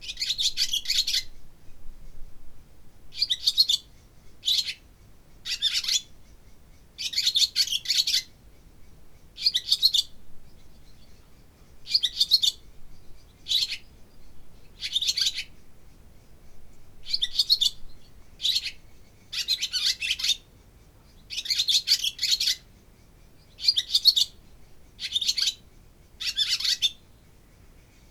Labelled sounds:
Barn Swallow (Hirundo rustica)
- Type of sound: call